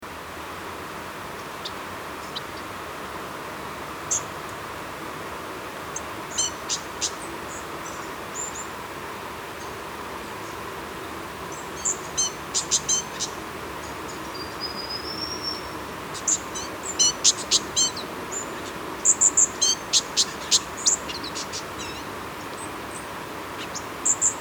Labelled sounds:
Tasmanian Thornbill (Acanthiza ewingii)
- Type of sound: call
- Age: adult
- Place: Latrobe, Latrobe Council, Tasmania, Australia
- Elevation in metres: 10
- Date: 2020-06-02 09:00
- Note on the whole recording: Foraging birds